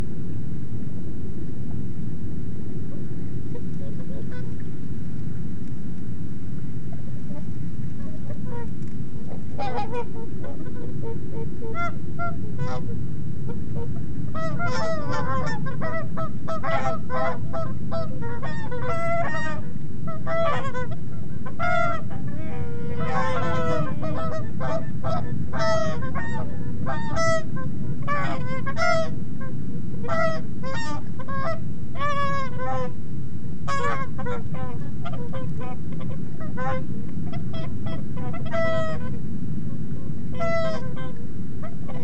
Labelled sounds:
Whooper Swan (Cygnus cygnus)
- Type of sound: nocturnal flight call
- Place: Tacumshane, Wexford, County Wexford, Ireland
- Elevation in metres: 0
- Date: 2022-02-23 21:37